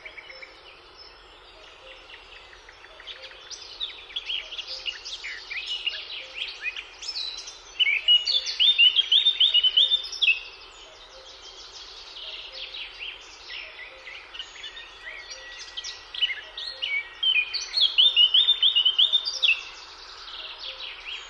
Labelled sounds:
Eurasian Blackcap (Sylvia atricapilla)
- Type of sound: song